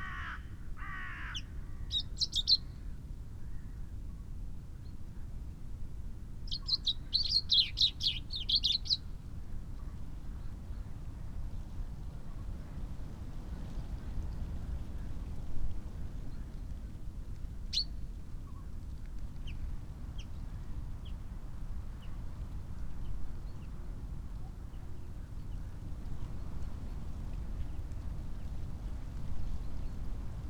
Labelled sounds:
Common Chaffinch (Fringilla coelebs)